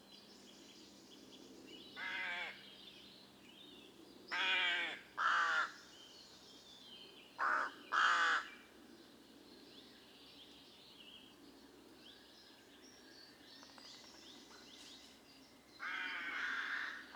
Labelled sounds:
Rook (Corvus frugilegus)
- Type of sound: call
- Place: Arrondissement d'Abbeville (near Saint-Valery-sur-Somme), Somme, Hauts-de-France, France
- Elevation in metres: 10
- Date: 2017-04-20 20:15
- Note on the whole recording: Tascam DR05 - Wildtronic parabole